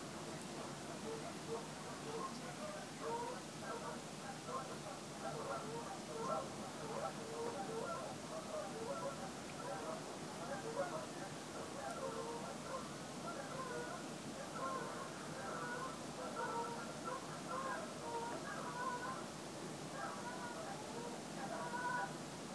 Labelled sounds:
Canada Goose (Branta canadensis)
- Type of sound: call, flight call, nocturnal flight call
- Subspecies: canadensis
- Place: Knott End-on-Sea, Fylde, Lancashire, England, United Kingdom
- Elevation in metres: 0
- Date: 2019-10-05 03:09